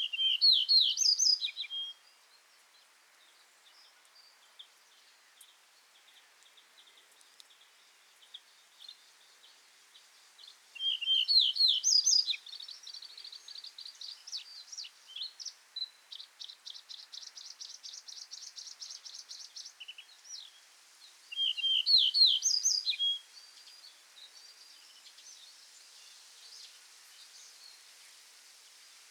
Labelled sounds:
Bluethroat (Luscinia svecica)
- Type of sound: song